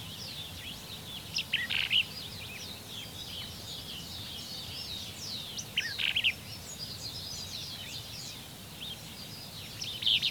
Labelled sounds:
Small-billed Elaenia (Elaenia parvirostris)
- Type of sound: dawn song